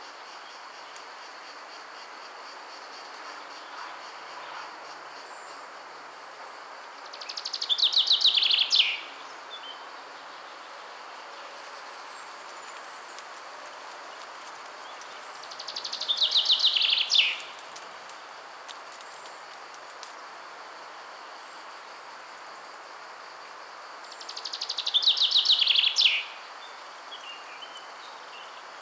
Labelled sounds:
Common Chaffinch (Fringilla coelebs)
- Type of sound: song